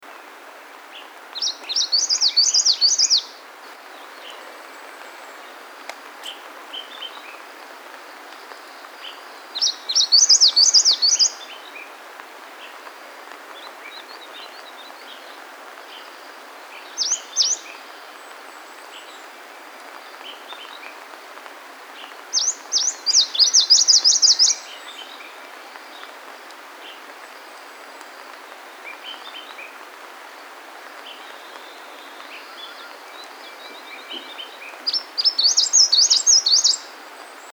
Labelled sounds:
Hartert's Leaf Warbler (Phylloscopus goodsoni)
- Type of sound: song
- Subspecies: fokiensis
- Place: Emei Feng summit, China
- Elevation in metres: 1500
- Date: 2019-05-21 11:30